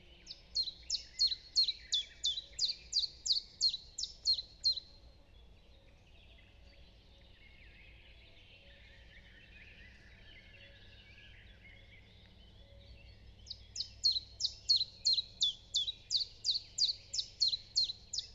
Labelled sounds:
Common Chiffchaff (Phylloscopus collybita)
- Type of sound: song